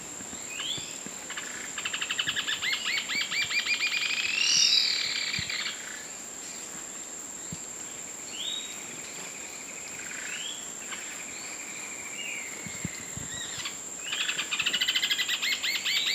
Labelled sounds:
White-chinned Jacamar (Galbula tombacea)
- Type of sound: call, song
- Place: Reserva Natural Palmarí, Rio Javarí, AM, Brazil
- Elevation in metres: 80
- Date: 2018-08-17 10:00